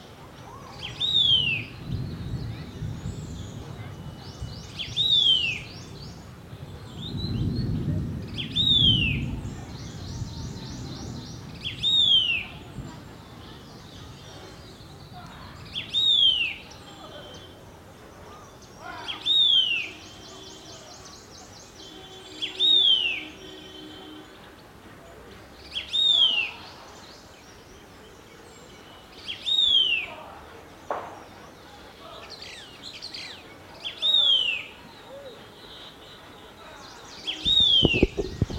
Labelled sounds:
Streaked Laughingthrush (Trochalopteron lineatum)
- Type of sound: call, song
- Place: Sarahan, Shimla, Himachal Pradesh, India
- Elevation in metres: 2300
- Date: 2017-05-27 16:30
- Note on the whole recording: Heard this individual in the bushes close to the ground calling loudly. 2-3 individual were also seen close to this individual